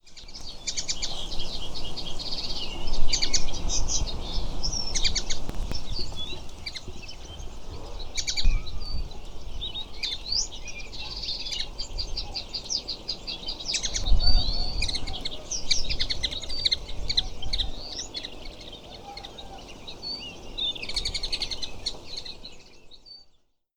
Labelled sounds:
Common Linnet (Linaria cannabina)
- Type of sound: call
- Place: Corigliano Calabro, Province of Cosenza, Calabria, Italy
- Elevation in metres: 90
- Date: 2022-02-26 12:42